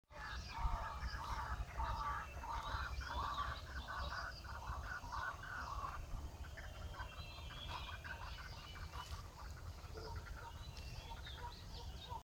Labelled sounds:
White-breasted Waterhen (Amaurornis phoenicurus)
- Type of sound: Duet, song
- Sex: female, male
- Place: Jhankholi, Chitwan, Nepal
- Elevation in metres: 200
- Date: 2017-04-04 06:28